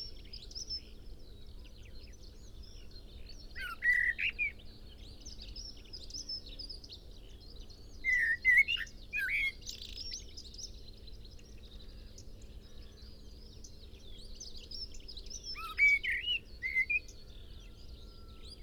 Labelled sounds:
Common Blackbird (Turdus merula)
- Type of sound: song